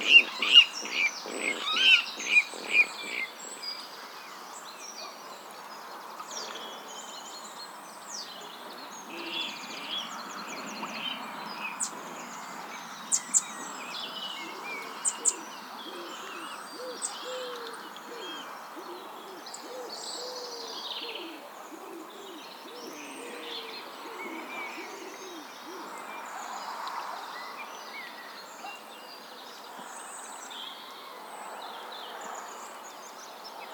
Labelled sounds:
Water Rail (Rallus aquaticus)
- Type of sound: call